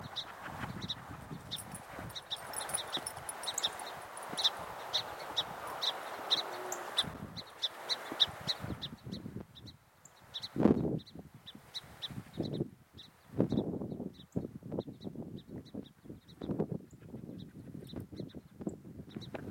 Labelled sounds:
Song Sparrow (Melospiza melodia)
- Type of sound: call
- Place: Riverside / Leopolds (near Ottawa), Ottawa Division, Ontario, Canada
- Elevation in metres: 90
- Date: 2015-07-11 16:30
- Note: Calling from fileds S of Tracks along Riverside Dr